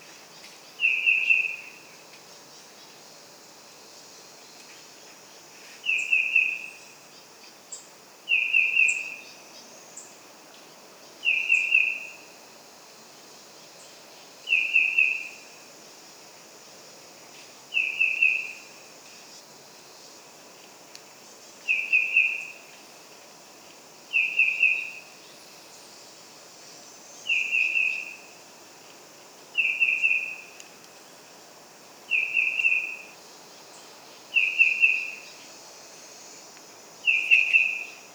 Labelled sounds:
Green Shrike-Vireo (Vireolanius pulchellus)
- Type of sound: song